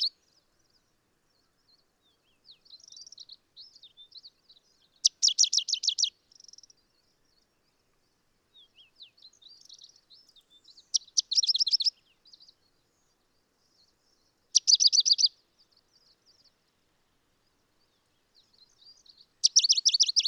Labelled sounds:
Tickell's Leaf Warbler (Phylloscopus affinis)
- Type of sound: song